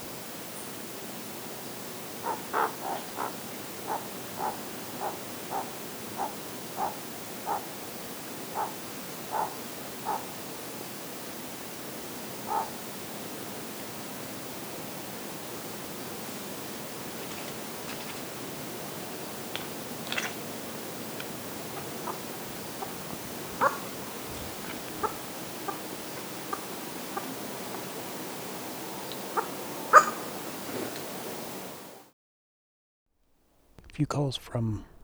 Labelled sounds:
Wagler's Toucanet (Aulacorhynchus wagleri)
- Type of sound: call